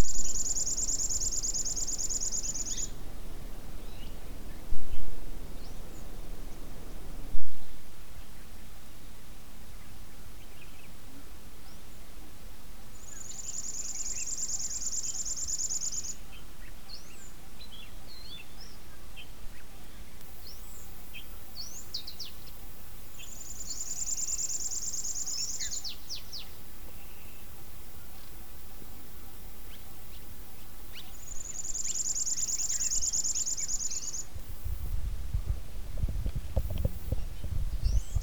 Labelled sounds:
Jerdon's Bush Lark (Mirafra affinis)
- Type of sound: song